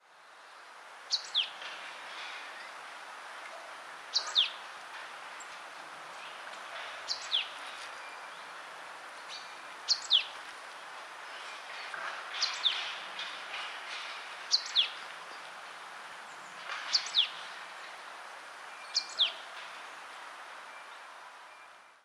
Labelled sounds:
Great Tit (Parus major)
- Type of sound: call
- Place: Eriskircher Ried Friedrichshafen, Germany
- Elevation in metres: 400
- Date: 2015-01-10 10:30